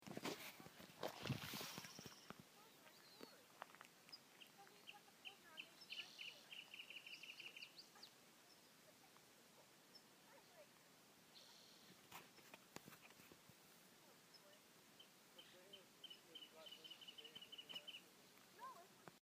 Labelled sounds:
Wrentit (Chamaea fasciata)
- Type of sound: song
- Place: Poway, San Diego County, California, United States
- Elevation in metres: 240
- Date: 2015-06-05 19:30